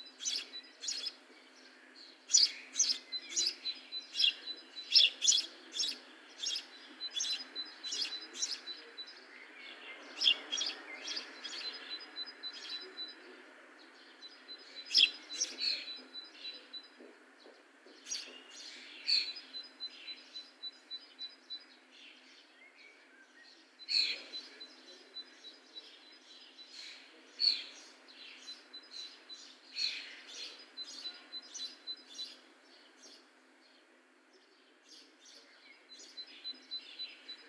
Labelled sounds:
Great Tit (Parus major)
- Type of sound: song